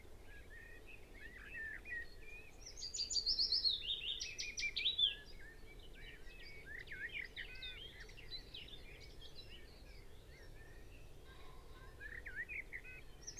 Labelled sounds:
Willow Warbler (Phylloscopus trochilus)
- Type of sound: song
- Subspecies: trochilus
- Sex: male
- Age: adult
- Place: Ryedale District, (near West Lutton), North Yorkshire, England, United Kingdom
- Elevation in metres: 100
- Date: 2021-05-11 05:51